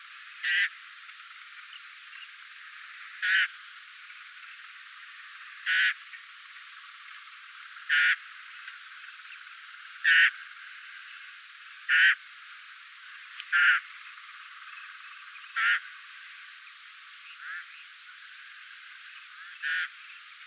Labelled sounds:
Pied Crow (Corvus albus)
- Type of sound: flight call
- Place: Belon'i Tsiribihina, Toliara, Madagascar
- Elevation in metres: 200
- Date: 2015-11-16 06:00